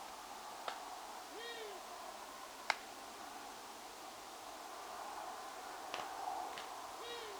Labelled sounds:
Long-eared Owl (Asio otus)
- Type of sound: song
- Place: Hov, Uppsala, Uppsala län, Sweden
- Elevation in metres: 30
- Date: 2024-03-19 22:45